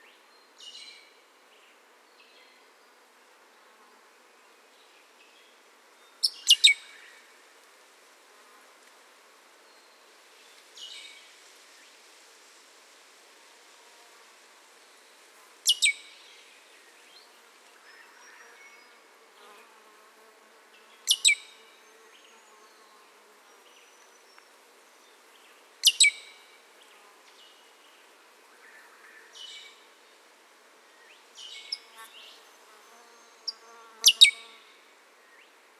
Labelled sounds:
Crescent Honeyeater (Phylidonyris pyrrhopterus)
- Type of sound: song